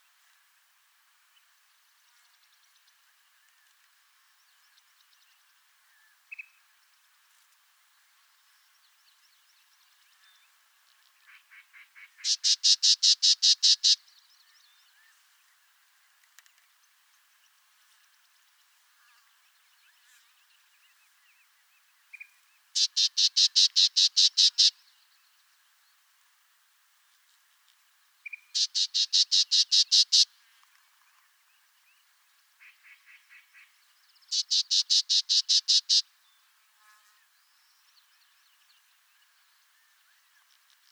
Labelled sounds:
Black-tailed Gnatcatcher (Polioptila melanura)
- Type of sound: song